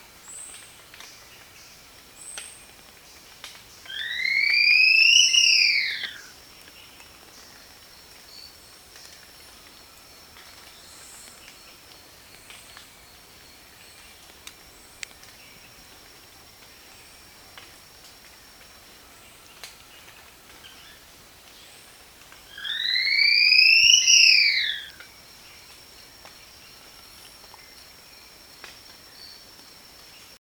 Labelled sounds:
White-crested Spadebill (Platyrinchus platyrhynchos)
- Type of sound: canto